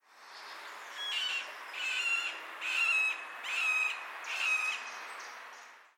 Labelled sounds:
Middle Spotted Woodpecker (Dendrocoptes medius)
- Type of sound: song
- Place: Anzegem, West Flanders, Flanders, Belgium
- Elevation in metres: 50
- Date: 2015-01-17 10:00